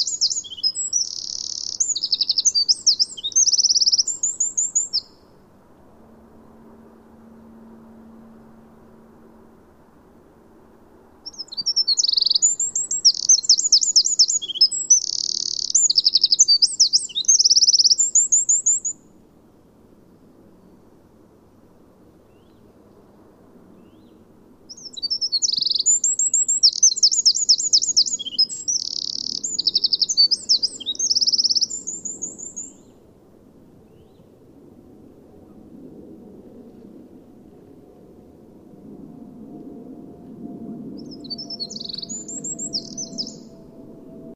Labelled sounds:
Eurasian Wren (Troglodytes troglodytes)
- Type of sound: song